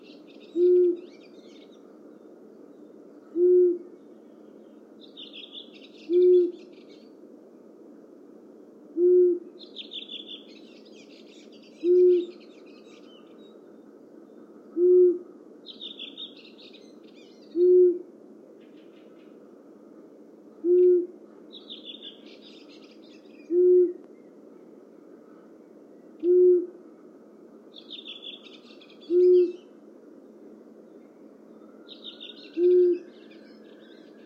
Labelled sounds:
Long-eared Owl (Asio otus)
- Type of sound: song
- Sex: male
- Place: Kvaløya, Tromsø, Troms, Norway
- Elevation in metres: 5
- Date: 2016-05-04 03:00
- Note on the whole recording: Zoom H5 Teling Pro-X stereo overnight recording. Bird active from spruce location from 11 till 4 in the morning